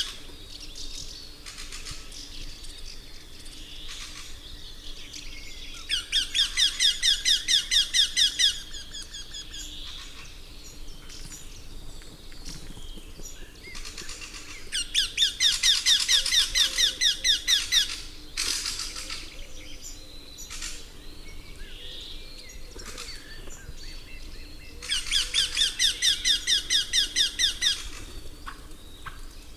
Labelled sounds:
Eurasian Wryneck (Jynx torquilla)
- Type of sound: song